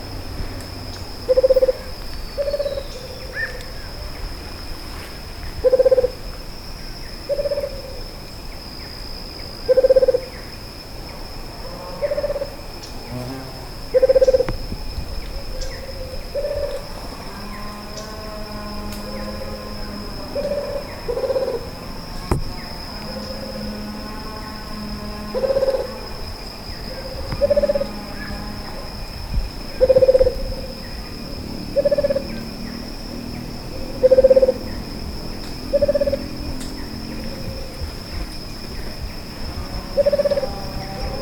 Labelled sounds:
Rufous-capped Motmot (Baryphthengus ruficapillus)
- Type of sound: song
- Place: Parque Provincial Araucaria, San Pedro, Misiones, Argentina
- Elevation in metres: 550
- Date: 2019-03-21 19:30